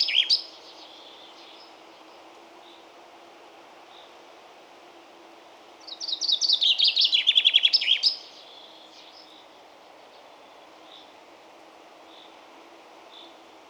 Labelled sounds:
Common Chaffinch (Fringilla coelebs)
- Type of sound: song